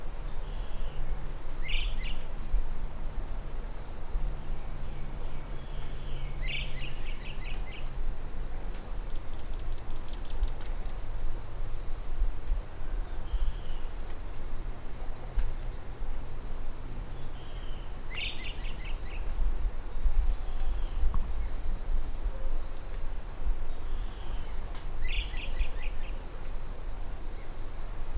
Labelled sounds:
Chestnut-bellied Thrush (Turdus fulviventris)
- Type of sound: call, song
- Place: Puerto Minero, Cordillera del Cóndor (Zamora Chinchipe), Ecuador
- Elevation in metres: 1400
- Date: 2014-02-07 08:00